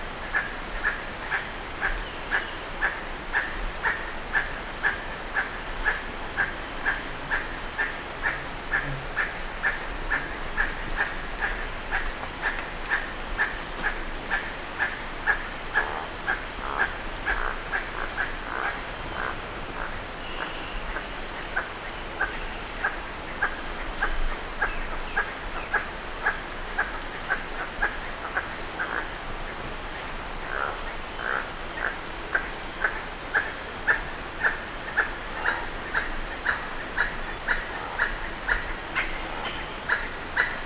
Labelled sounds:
Grey-throated Toucanet (Aulacorhynchus griseigularis)